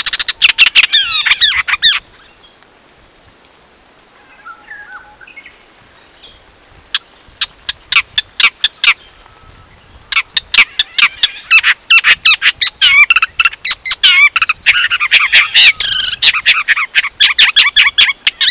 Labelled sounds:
Thick-billed Warbler (Arundinax aedon)
- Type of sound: song